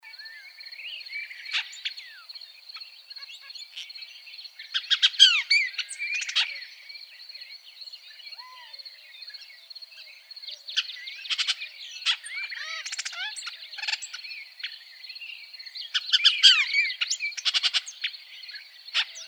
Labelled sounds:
Bullock's Oriole (Icterus bullockii)
- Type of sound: call, dawn song
- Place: Portal, Arizona, United States
- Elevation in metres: 1400
- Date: 2013-06-16 04:46
- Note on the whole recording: probably same individual as taped on many other mornings; bad powerline interference filtered, gets very bottom fringe of rattles, but some good complex song parts